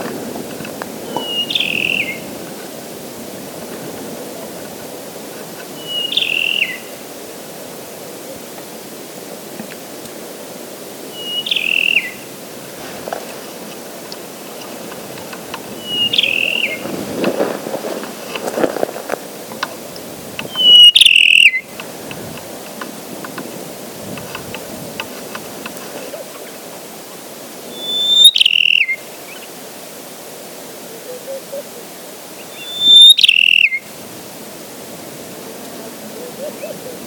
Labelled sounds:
African Rock Pipit (Anthus crenatus)
- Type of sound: alarm call, call, song
- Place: Telegraaffontein, Koffiefontein, Free State, South Africa
- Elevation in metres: 1222
- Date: 2017-06-20 15:30
- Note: Bird respond to playback. Seemed to be territorial in winter also. Perch near low rock and call - 8 min recording and pictures taken. The bird walk between rocks and grass tufts, jumping from rock to rock, calling with intervals. Flew away and heard alarm calls given, and continue calling